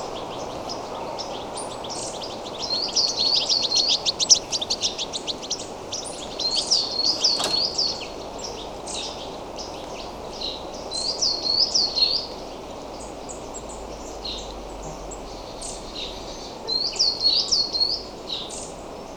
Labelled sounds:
Coal Tit (Periparus ater)
- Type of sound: song